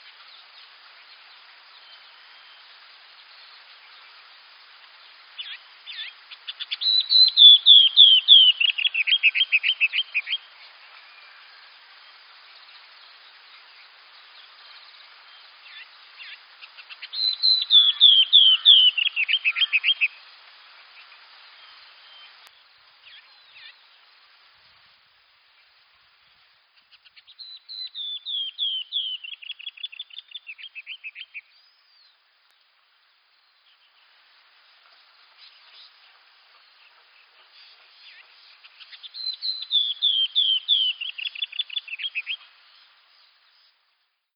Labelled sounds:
Spiny Babbler (Turdoides nipalensis)
- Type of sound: subsong